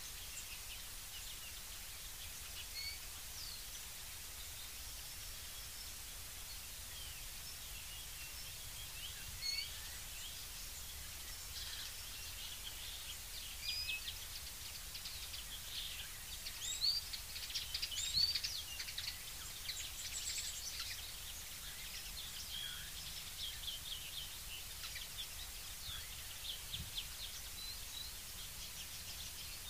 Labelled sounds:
Common Linnet (Linaria cannabina)